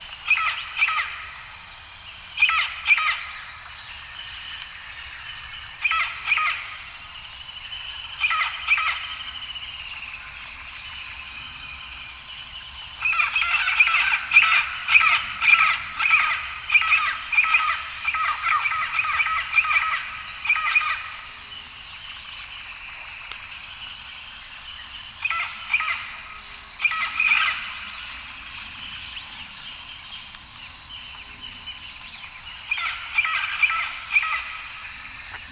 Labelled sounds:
Vinaceous-breasted Amazon (Amazona vinacea)
- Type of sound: song
- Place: Campina Grande do Sul, Parana, Brazil
- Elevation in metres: 900
- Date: 2013-10-05 08:00